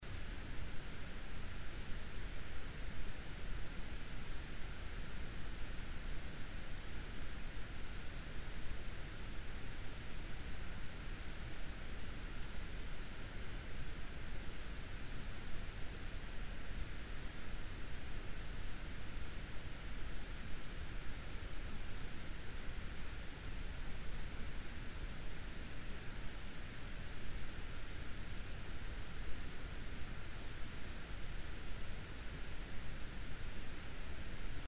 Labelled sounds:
Coppery-bellied Puffleg (Eriocnemis cupreoventris)
- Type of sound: song
- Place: Reserva Iguaque (SFF), Villa de Leyva, Boyaca, Colombia
- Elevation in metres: 3000
- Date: 2000-08-24 10:47